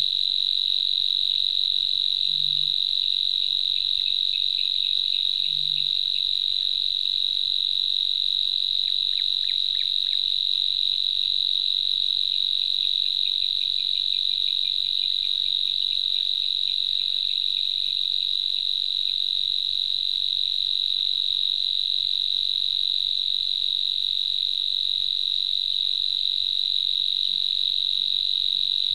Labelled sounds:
Savi's Warbler (Locustella luscinioides)
- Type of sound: song